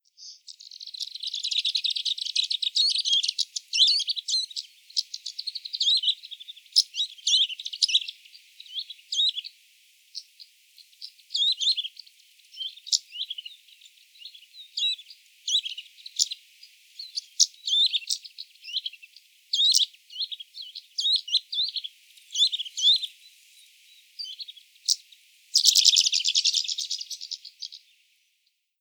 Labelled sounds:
White-backed Mousebird (Colius colius)
- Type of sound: call
- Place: Wolmaransstad, Southern DC, North West, South Africa
- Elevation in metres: 1500
- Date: 2019-09-01 09:30
- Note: Flock calling from thorn trees